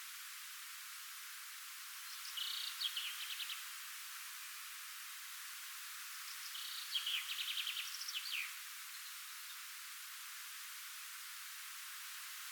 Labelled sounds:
Common Chaffinch (Fringilla coelebs)
- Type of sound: song